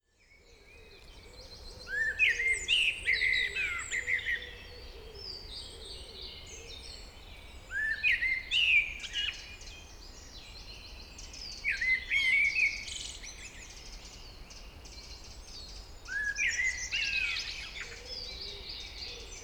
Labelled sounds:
Common Blackbird (Turdus merula)
- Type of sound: song
- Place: Yarner Wood, Dartmoor, Devon, United Kingdom
- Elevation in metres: 220
- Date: 2015-04-15 06:30